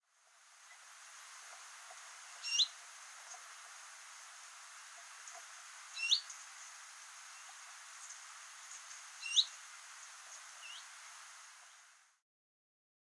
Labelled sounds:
Willow Warbler (Phylloscopus trochilus)
- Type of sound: call
- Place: Landsort, Nynäshamn Municipality, Stockholms län, Sweden
- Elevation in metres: 10
- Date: 2021-08-29 09:30